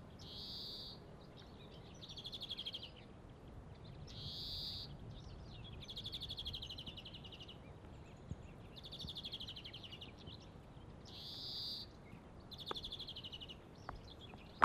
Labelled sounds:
European Greenfinch (Chloris chloris)
- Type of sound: song